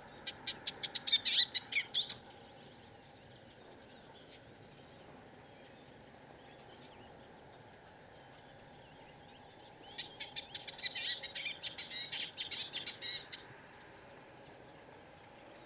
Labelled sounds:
Western Olivaceous Warbler (Iduna opaca)